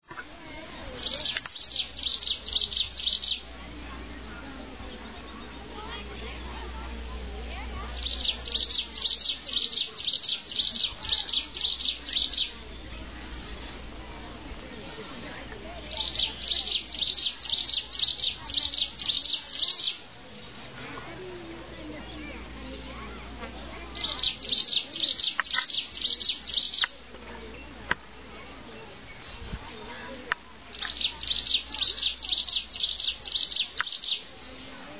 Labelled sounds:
Jungle Prinia (Prinia sylvatica)
- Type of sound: song
- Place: Sujilkuttai, near Bhavanisagar, Erode, Tamil Nadu, India
- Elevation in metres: 267
- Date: 2012-01-14 10:00
- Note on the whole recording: The bird was recorded singing in Acacia planiferons dominated scrub jungle. The recording has not been edited